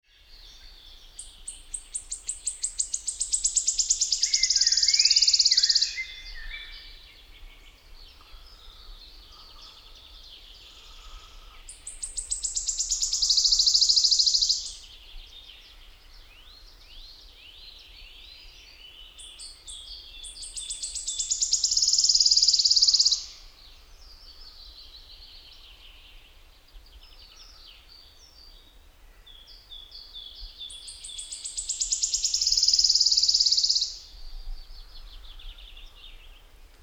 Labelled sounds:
Wood Warbler (Phylloscopus sibilatrix)
- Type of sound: song
- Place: Gmina Dzierzgowo, mławski, mazowieckie, Poland
- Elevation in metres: 180
- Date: 2018-05-01 07:30